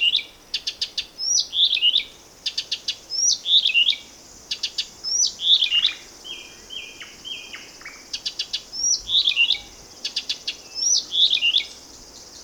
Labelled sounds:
Blyth's Reed Warbler (Acrocephalus dumetorum)
- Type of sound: song